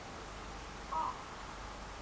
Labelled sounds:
Eurasian Bittern (Botaurus stellaris)
- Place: Arrondissement de Mulhouse (near Hagenthal-le-Haut), Haut-Rhin, Grand Est, France
- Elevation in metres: 380
- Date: 2024-02-29 04:51